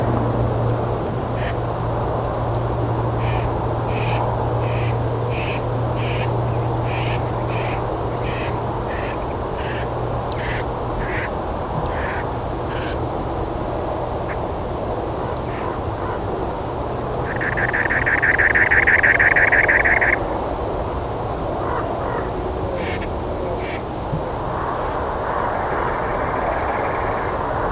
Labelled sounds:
Verdin (Auriparus flaviceps)
- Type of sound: call
- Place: Ft. Tejon Road, Los Angeles County, California, United States
- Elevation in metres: 1200
- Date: 2018-04-08 14:39
- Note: Recorded in mixed Joshua trees, junipers, and desert scrub. Equipment: Sony PCM-M10 recorder, Sennheiser ME62 microphone, and a Telinga 0.56 m parabolic dish. Edits: trimmed and normalized to -3 dB